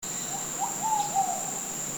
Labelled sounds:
Ruddy Pigeon (Patagioenas subvinacea)
- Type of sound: song
- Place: Purus River, Boca do Acre, State of Amazonas, Brazil
- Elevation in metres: 150
- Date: 2016-05-18 06:30
- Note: FCF01732 - Fonoteca Casa da Floresta